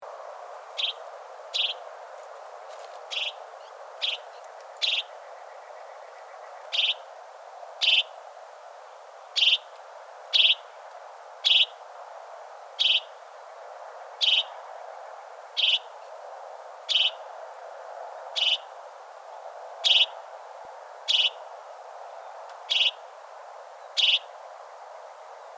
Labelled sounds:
Bewick's Wren (Thryomanes bewickii)
- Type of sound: call
- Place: United States Catalina State Park, Pima Co., Arizona, United States
- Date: 2008-02-23 06:50